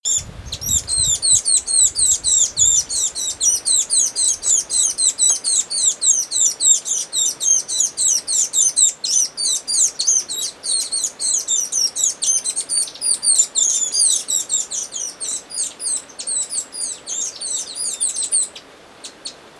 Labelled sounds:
Reunion Grey White-eye (Zosterops borbonicus)
- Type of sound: call
- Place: Saint-Denis, Saint Denis, France
- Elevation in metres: 1300
- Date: 2016-02-28 08:00
- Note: Calls given by a single bird in a foraging party